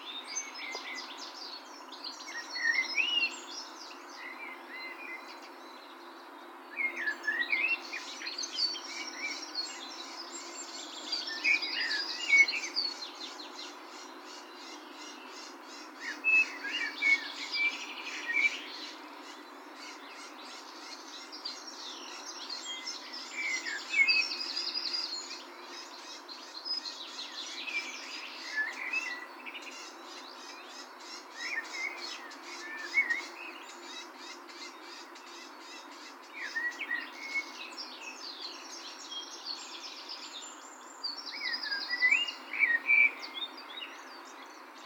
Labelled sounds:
Common Blackbird (Turdus merula)